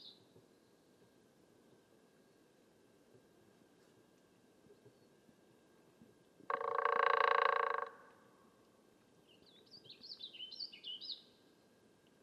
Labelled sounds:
Hairy Woodpecker (Leuconotopicus villosus)
- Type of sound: drumming